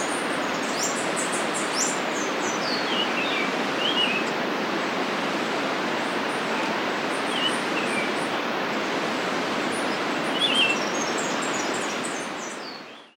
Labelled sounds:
Buff-throated Saltator (Saltator maximus)
- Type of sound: song